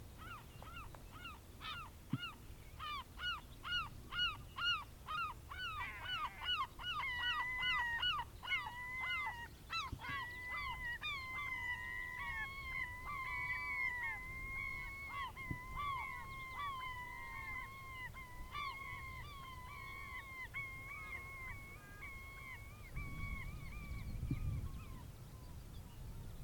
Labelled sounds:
European Herring Gull (Larus argentatus)
- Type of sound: call
- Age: adult
- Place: Arrondissement de Quimper (near Fouesnant), Finistere, Brittany, France
- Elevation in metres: 10
- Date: 2022-05-06 10:46